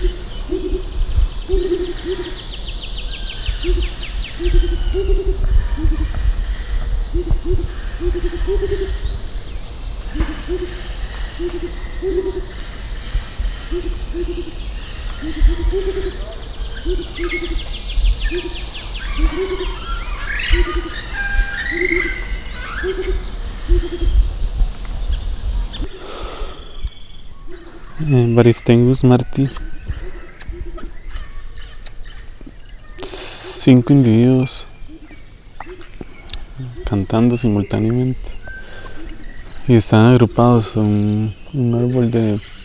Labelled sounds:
Rufous Motmot (Baryphthengus martii)
- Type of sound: song